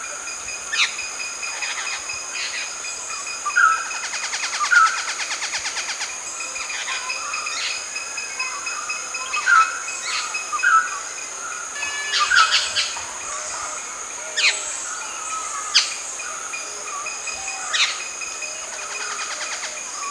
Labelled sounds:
Orange-billed Babbler (Argya rufescens)
- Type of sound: call
- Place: Kalawana (near Weddagala), Ratnapura, Sabaragamuwa Province, Sri Lanka
- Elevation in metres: 320
- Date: 2007-03-05 11:00
- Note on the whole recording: 3 birds together, a few m up in trees in secondary vegetation, between Kudawa and Blue Magpie Lodge